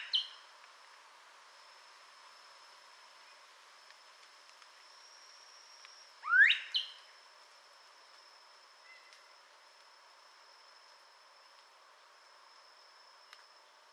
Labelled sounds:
Whistling Fruit Dove (Ptilinopus layardi)
- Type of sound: song